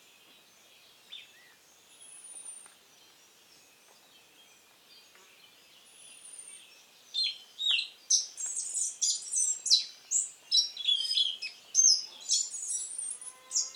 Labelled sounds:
Andean Slaty Thrush (Turdus nigriceps)
- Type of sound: call